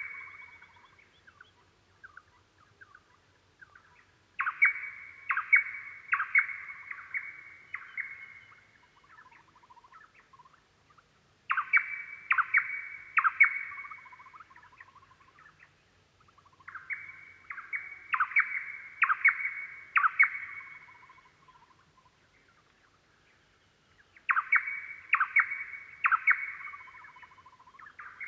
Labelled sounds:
White-eared Honeyeater (Nesoptilotis leucotis)
- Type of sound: song